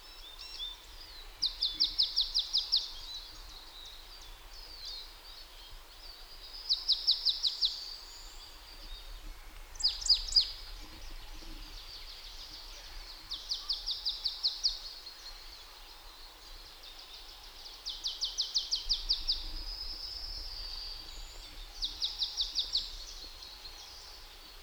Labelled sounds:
Marsh Tit (Poecile palustris)
- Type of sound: song